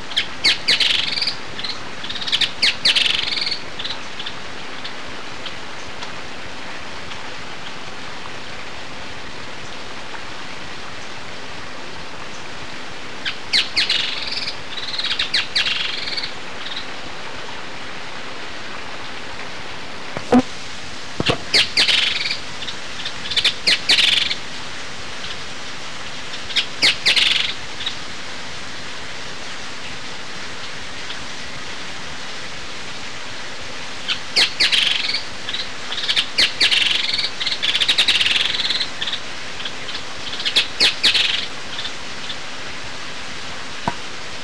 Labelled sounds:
Striated Softtail (Thripophaga macroura)
- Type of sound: song